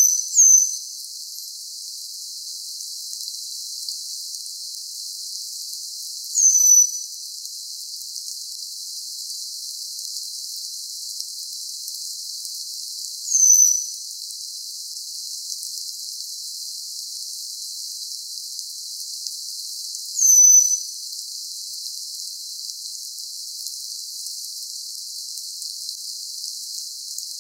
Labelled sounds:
Blue Whistling Thrush (Myophonus caeruleus)
- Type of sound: call